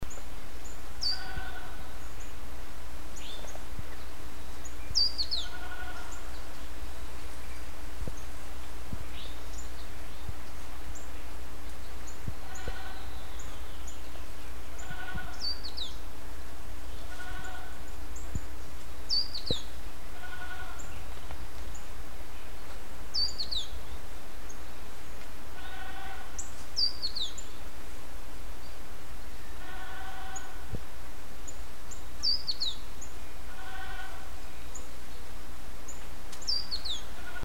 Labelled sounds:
Verdin (Auriparus flaviceps)
- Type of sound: song
- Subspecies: lamprocephalus
- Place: Comondu, Baja Sur, Mexico
- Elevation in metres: 200
- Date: 2007-03-17 10:30